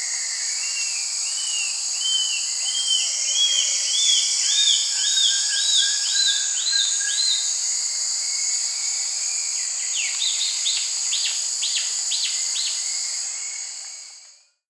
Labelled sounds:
Grey Antwren (Myrmotherula menetriesii)
- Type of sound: song